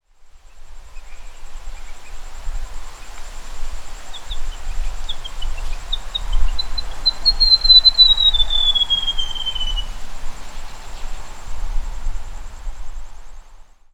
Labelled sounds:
White-throated Gerygone (Gerygone olivacea)
- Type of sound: song
- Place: Normanton, Carpentaria Shire, Queensland, Australia
- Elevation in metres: 30
- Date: 2013-04-28 09:00